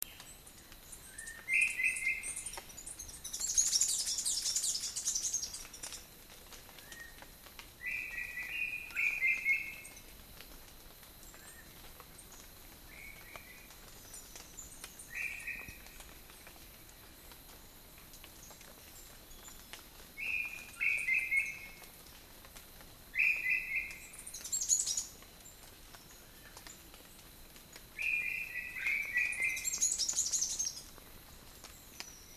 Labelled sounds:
Black-eared Hemispingus (Sphenopsis melanotis)
- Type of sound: call
- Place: Urpuma, Sandillani, PNN Cotapata, La Paz, Bolivia
- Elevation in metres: 1950